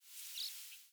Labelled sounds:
Chilean Swallow (Tachycineta leucopyga)
- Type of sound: call, flight call
- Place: Laguna Batuco, Región Metropolitana, Chile
- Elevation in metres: 480
- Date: 2017-05-07 10:30